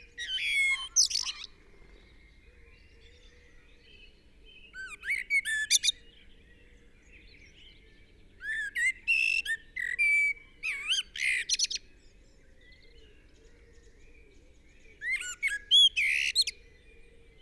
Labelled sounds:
Common Blackbird (Turdus merula)
- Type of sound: song